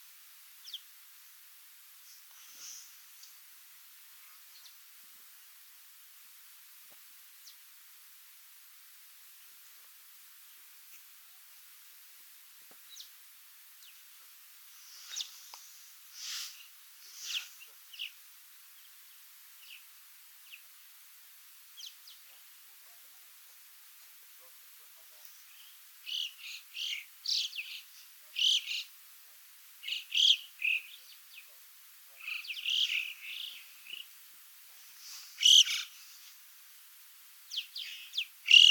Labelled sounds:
Alpine Chough (Pyrrhocorax graculus)
- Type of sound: call, flight call
- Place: Corte, Haute-Corse, Corse, France
- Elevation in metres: 1900
- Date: 2019-10-21 12:30